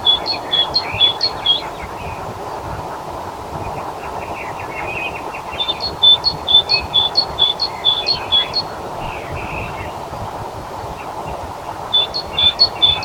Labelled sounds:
Great Tit (Parus major)
- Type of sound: song